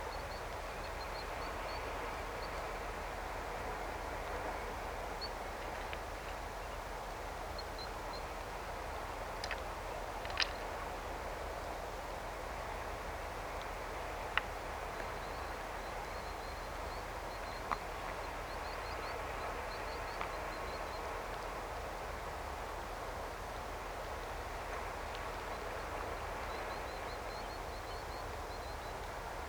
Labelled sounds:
Common Sandpiper (Actitis hypoleucos)
- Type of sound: call, nocturnal flight call
- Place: Île-de-Sein, Finistère, Bretagne, France
- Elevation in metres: 0
- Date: 2020-09-02 02:00